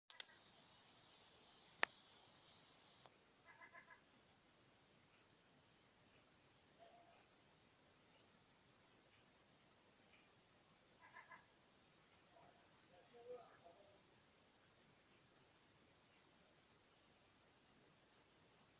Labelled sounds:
European Herring Gull (Larus argentatus)
- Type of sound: alarm, night
- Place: Saint-Quay-Portrieux, Côtes-d'Armor, Bretagne, France
- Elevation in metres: 40
- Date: 2017-06-26 00:00